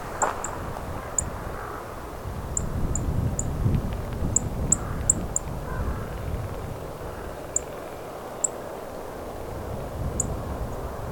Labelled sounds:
Bell's Sparrow (Artemisiospiza belli)
- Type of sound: call
- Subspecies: belli
- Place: Pacific Crest Trail near Mill Creek Summit, Los Angeles County, California, United States
- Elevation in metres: 1600
- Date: 2018-01-14 11:38